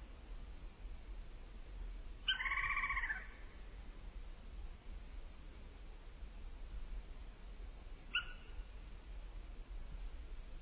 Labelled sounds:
Lineated Woodpecker (Dryocopus lineatus)
- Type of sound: call